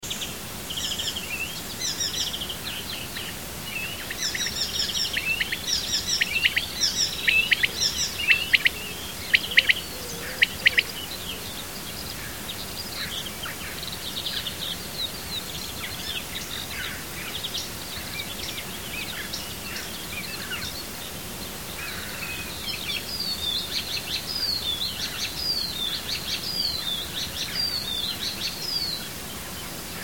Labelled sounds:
Common Quail (Coturnix coturnix)
- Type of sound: Song
- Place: Fasterna, Uppland, Sweden
- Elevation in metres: 20
- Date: 2008-06-16 8:00